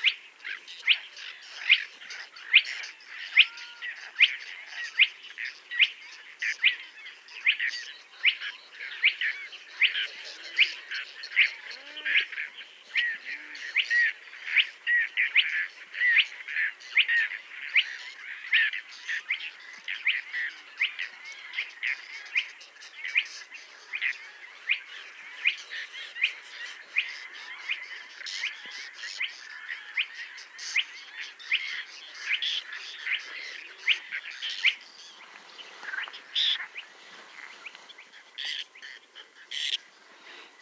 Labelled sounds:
Spotted Crake (Porzana porzana)
- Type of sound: song